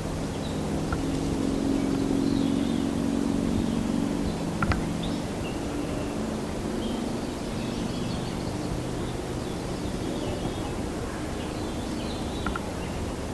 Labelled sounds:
Veery (Catharus fuscescens)
- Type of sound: song